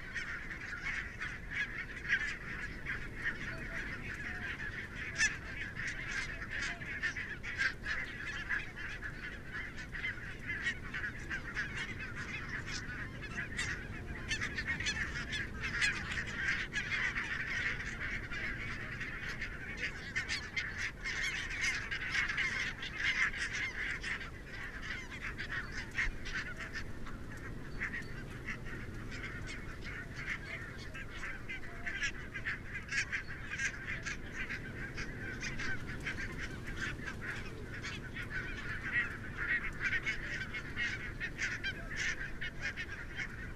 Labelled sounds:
Barnacle Goose (Branta leucopsis)